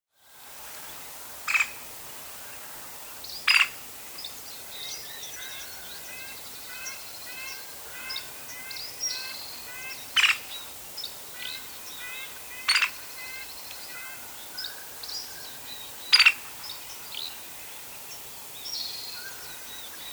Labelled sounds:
White-headed Woodpecker (Leuconotopicus albolarvatus)
- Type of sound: call
- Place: Chapman Saddle Rd, Sierra County, California, United States
- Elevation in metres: 1700
- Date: 2022-05-20 06:08